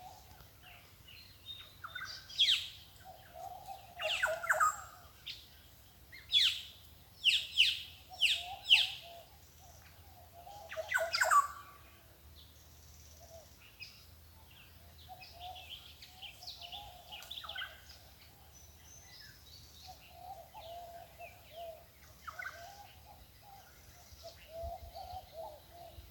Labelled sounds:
Australasian Figbird (Sphecotheres vieilloti)
- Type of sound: song